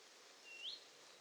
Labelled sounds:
Willow Warbler (Phylloscopus trochilus)
- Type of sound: call
- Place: Rochefort-en-Yvelines, Yvelines, Île-de-France, France
- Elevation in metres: 110
- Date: 2020-05-16 21:00